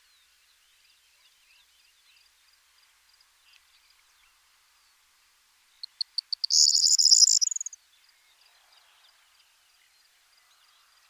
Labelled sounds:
Corn Bunting (Emberiza calandra)
- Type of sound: song